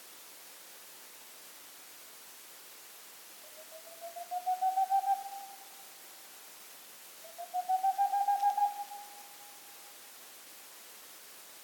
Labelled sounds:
Boreal Owl (Aegolius funereus)
- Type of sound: song